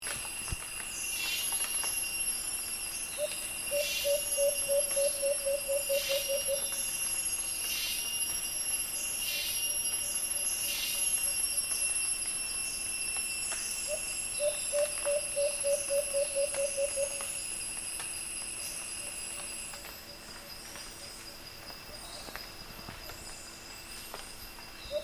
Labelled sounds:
White-eared Brown Dove (Phapitreron leucotis)
- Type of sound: song
- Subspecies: brevirostris
- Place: Mindanao; Zamboanga, Pasonanca Watershed Reserve, Cabonegro, Philippines
- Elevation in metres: 600
- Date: 2009-12-11
- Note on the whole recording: Previously published on AVoCet as AV10962. Certainty: slightly less than 100%. ID determined by: not specifically indicated; recordist normally sees birds recorded and indicates if any question. GPS: estimate from Google Earth